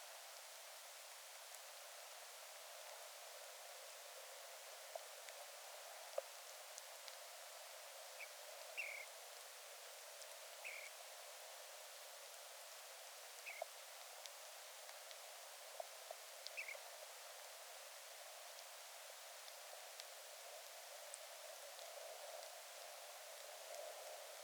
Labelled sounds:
Eurasian Dotterel (Charadrius morinellus)
- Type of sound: call